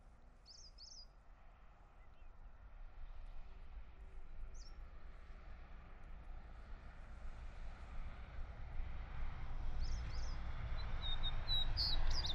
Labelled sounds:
White-bellied Redstart (Luscinia phaenicuroides)
- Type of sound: song